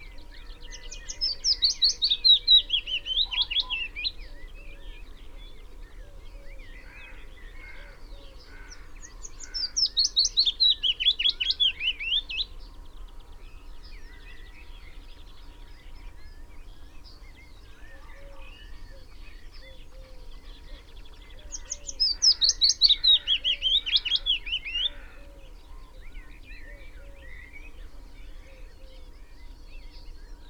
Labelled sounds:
Willow Warbler (Phylloscopus trochilus)
- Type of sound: song